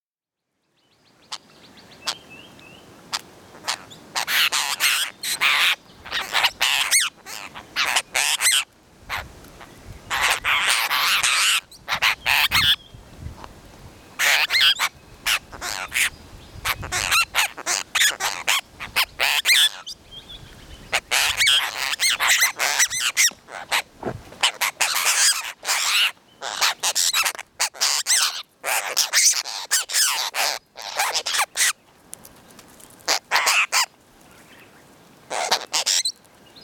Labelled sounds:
Apostlebird (Struthidea cinerea)
- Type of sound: call
- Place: Bimbi, New South Wales, Australia
- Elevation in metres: 480
- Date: 2013-10-13 07:00
- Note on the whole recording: Group feeding on ground and squabbling amongst themselves